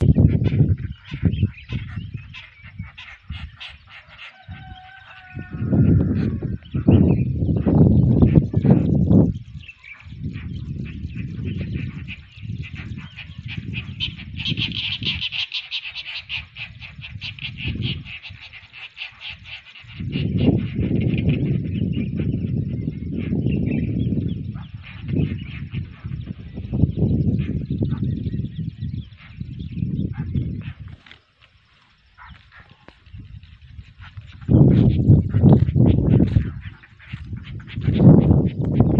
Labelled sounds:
Lilac-breasted Roller (Coracias caudatus)
- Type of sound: call
- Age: adult
- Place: Mandegee farm, oloitoktok, Kenya
- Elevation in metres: 1500
- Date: 2020-11-22 14:45
- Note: 3 birds on top of a tree